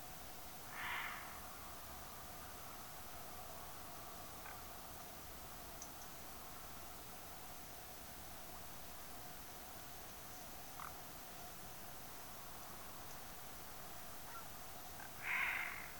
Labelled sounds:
Mute Swan (Cygnus olor)
- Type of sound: call
- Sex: male
- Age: adult
- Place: Tacumshin Lake (East End), County Wexford, Ireland
- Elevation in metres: 0
- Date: 2024-01-12 21:00
- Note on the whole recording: Nocturnal. Some male hissing